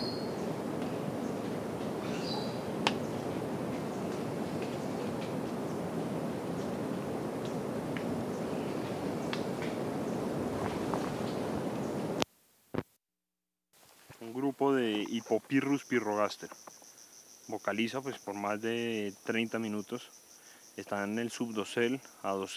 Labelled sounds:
Red-bellied Grackle (Hypopyrrhus pyrohypogaster)